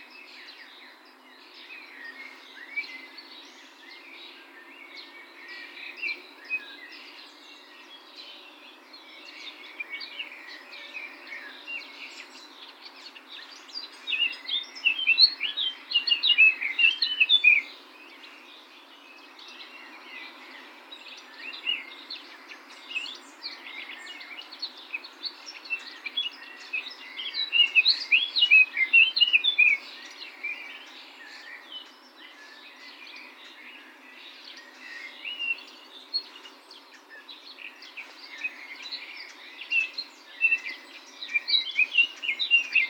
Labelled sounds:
European Goldfinch (Carduelis carduelis)